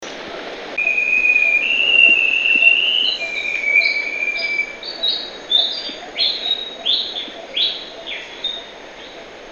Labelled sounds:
Black Shama (Copsychus cebuensis)
- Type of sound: song
- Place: Tabunan Forest, Cebu, Central Visayas, Philippines
- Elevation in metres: 500
- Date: 2001-02-04 17:32